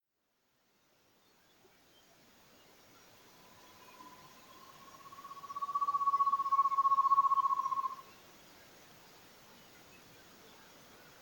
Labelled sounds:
Buff-fronted Owl (Aegolius harrisii)
- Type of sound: song
- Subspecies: iheringi
- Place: Camino vecinal, Comandante Andresito, departamento General Manuel Belgrano, Misiones, Argentina
- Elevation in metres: 360
- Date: 2021-05-23 19:00